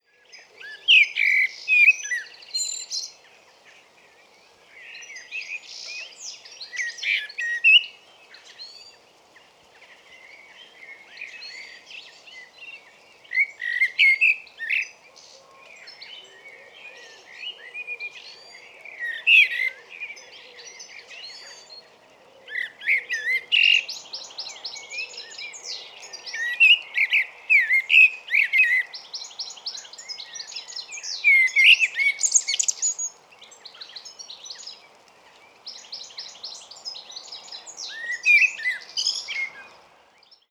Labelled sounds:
Common Blackbird (Turdus merula)
- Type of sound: song
- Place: Cordes-sur-Ciel, Tarn, Occitanie, France
- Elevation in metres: 280
- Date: 2021-04-26 19:40